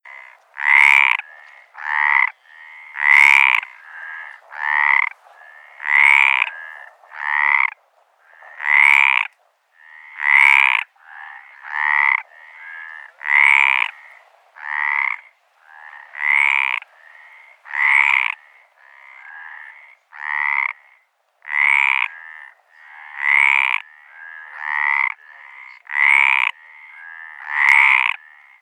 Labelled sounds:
Mediterranean Tree Frog (Hyla meridionalis)
- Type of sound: advertisement call
- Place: D779, Étang de Charnier, Étang de Crey, Camargue, France
- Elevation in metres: 0
- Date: 2017-02-26 22:00